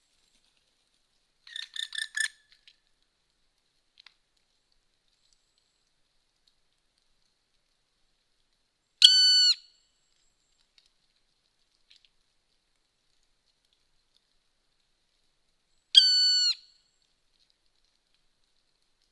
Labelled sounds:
Black Woodpecker (Dryocopus martius)
- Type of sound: call
- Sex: male
- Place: Stolowe Mts. NP, Kudowa-Zdrój, kłodzki, Województwo dolnośląskie, Poland
- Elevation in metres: 750
- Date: 2017-09-16 18:51
- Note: trail camera, near the nest-hole after sunset, call in fly - 2 calls sitting bird